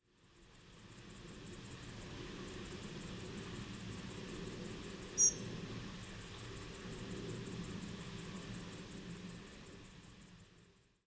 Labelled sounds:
European Pied Flycatcher (Ficedula hypoleuca)
- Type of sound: nocturnal flight call
- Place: Nij Altoenae, Langhuisterweg (near Sint Annaparochie), Waadhoeke, Friesland, Netherlands
- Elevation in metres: 0
- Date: 2023-09-01 23:24
- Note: Recorded during nocturnal migration recording at a holiday home